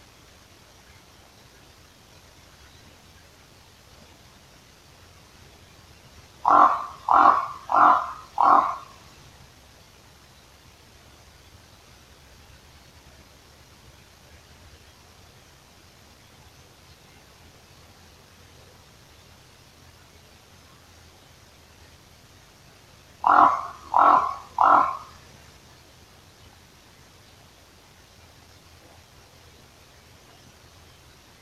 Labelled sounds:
Northern Raven (Corvus corax)